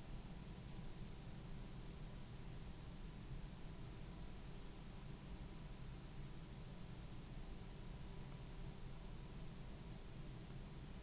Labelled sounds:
Tawny Owl (Strix aluco)